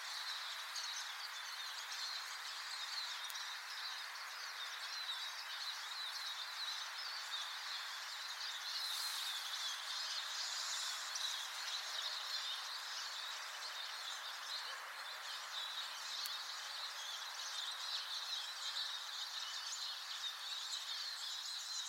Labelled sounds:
Eurasian Siskin (Spinus spinus)
- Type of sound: song